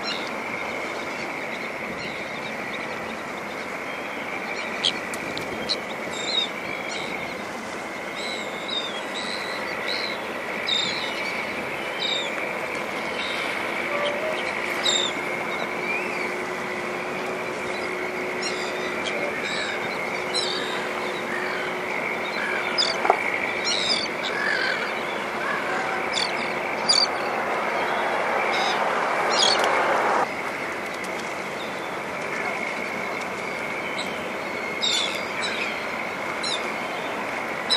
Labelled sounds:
Greater Crested Tern (Thalasseus bergii)